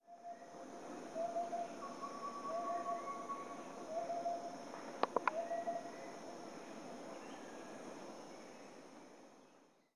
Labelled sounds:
Golden-whiskered Barbet (Psilopogon chrysopogon)
- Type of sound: call
- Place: Seribu Riam, Murung Raya, Central Kalimantan, Indonesia
- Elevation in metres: 850
- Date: 2014-04-16 16:00